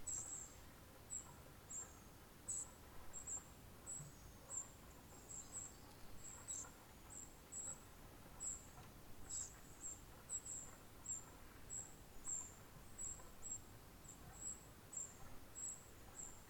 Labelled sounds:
Eurasian Wren (Troglodytes troglodytes)